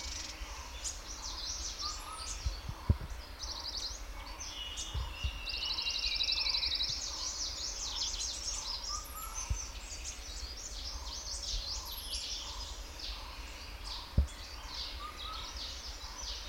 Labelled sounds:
Emei Leaf Warbler (Phylloscopus emeiensis)
- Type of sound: call, song
- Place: Phongsaly Province, Laos
- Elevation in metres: 1200
- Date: 2017-03-24 07:00
- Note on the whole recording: 5+ singing in this general area now, after having actually seen one singing in 2011. Winter visitor or just passage migrant to this area?